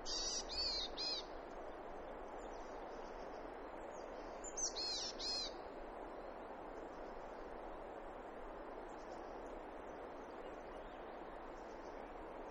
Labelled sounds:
Boreal Chickadee (Poecile hudsonicus)
- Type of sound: call